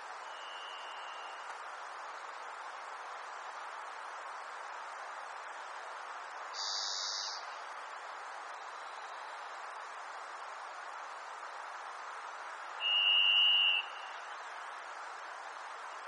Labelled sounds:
Varied Thrush (Ixoreus naevius)
- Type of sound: song